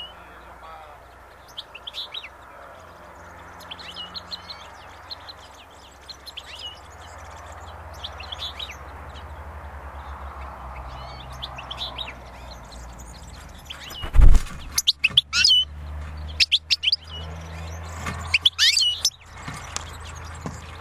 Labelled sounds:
European Goldfinch (Carduelis carduelis)